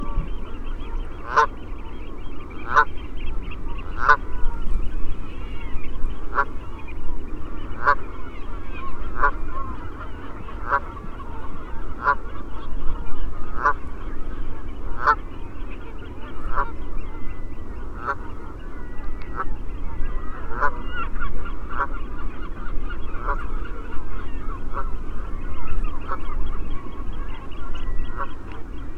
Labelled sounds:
Canada Goose (Branta canadensis)
- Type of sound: call
- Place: Suffolk Coastal District, Suffolk, England, United Kingdom
- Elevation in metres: 0
- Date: 2010-05-03 05:56
- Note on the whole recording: Canada goose calls ... not filtered ... parabolic